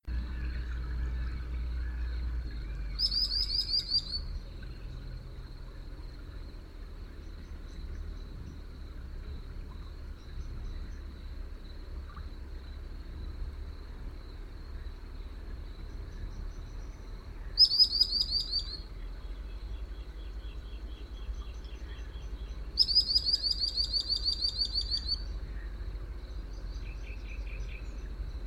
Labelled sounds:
Common Sandpiper (Actitis hypoleucos)
- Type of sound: flight call
- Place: Villaverla, Province of Vicenza, Veneto, Italy
- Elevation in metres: 50
- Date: 1999-06-10 20:30